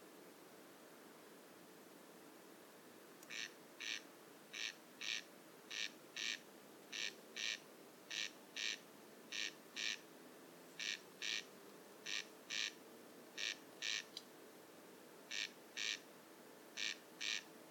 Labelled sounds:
Corn Crake (Crex crex)
- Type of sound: song